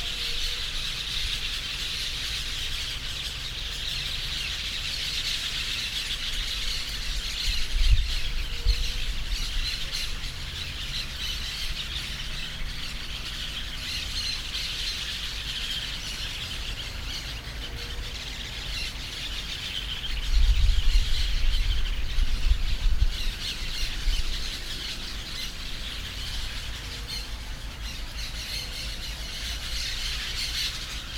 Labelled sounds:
Orange-chinned Parakeet (Brotogeris jugularis)
- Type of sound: song